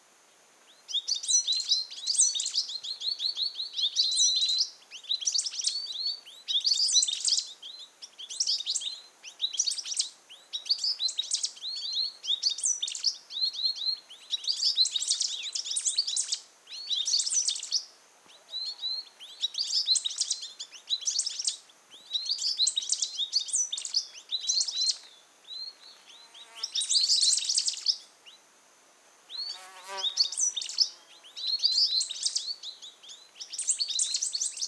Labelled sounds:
Plumbeous Euphonia (Euphonia plumbea)
- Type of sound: call, song
- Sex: female, male
- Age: adult
- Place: Powakka, Oost, Para, Suriname
- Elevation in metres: 20
- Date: 2023-04-07 08:16